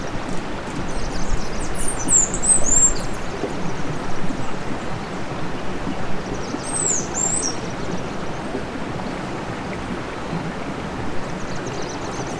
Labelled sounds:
Grey-browed Brushfinch (Arremon assimilis)
- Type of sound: song
- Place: Chakone, La Paz, BO, Bolivia
- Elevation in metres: 3000
- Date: 2006-10-05 06:40
- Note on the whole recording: Habitat: Chusquea, edge of Rio Keara. Weather: Cold, variable, overcast. Perch height: ?m. Distance to observer: 40m. Id-ed by: Voice. Sex of main vocalizer: M?. Number vocalizing: 1